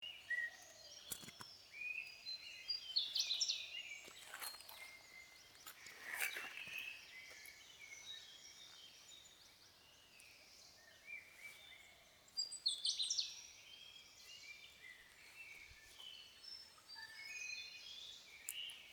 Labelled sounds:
Pale-footed Bush Warbler (Urosphena pallidipes)
- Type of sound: song
- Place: Karwapani-Asarori Fireline, Dehradun, Uttarakhand, India
- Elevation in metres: 600
- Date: 2023-06-03 08:00
- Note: Noise reduction was applied to recording to minimise low-frequency hum. Dense Lantana camara and Ardisia sp. undergrowth in Shorea robusta-mixed forest. Warm, sunny morning